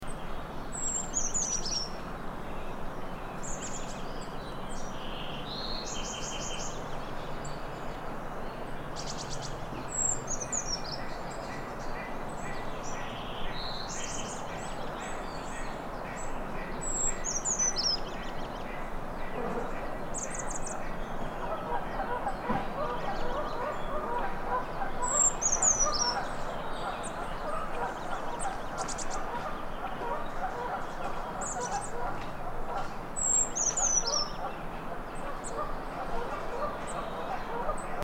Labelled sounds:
Brown Creeper (Certhia americana)